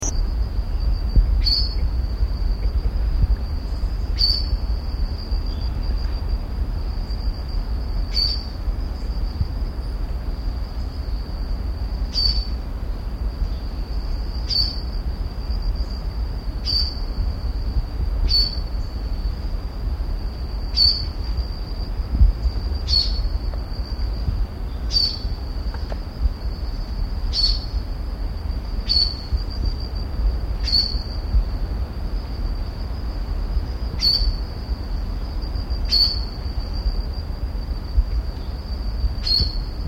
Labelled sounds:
Plain-brown Woodcreeper (Dendrocincla fuliginosa)
- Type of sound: song
- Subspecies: ridgwayi
- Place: Mindo area, Ecuador
- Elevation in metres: 1800
- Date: 1999-10-05 10:00